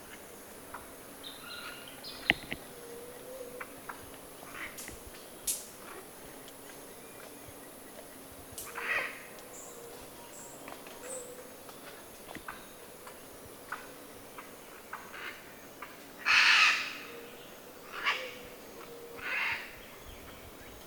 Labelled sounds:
Chestnut-fronted Macaw (Ara severus)
- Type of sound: flight call